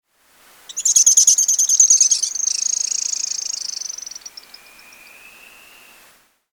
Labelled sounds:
Rusty-crowned Tit-Spinetail (Leptasthenura pileata)
- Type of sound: call, song
- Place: Huascaran NP, E side Abra Portachuelo, Ancash dept., Peru
- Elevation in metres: 4200
- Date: 2016-12-04
- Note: Vocalization reponse to playback